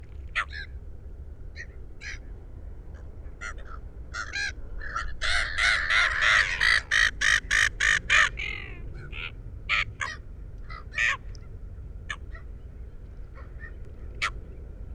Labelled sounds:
Slender-billed Gull (Chroicocephalus genei)
- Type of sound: call
- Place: Hyères, Var, Provence-Alpes-Côte d'Azur, France
- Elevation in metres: 0
- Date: 2018-05-01 11:30